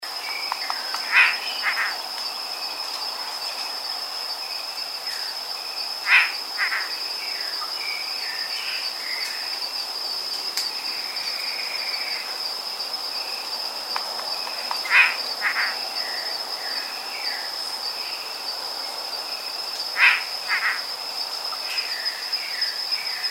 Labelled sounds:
Pale-bellied Tyrant-Manakin (Neopelma pallescens)
- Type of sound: lekking
- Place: Araripe National Forest, Crato, Ceará State, Brazil
- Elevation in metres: 950
- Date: 2006-01-09 06:50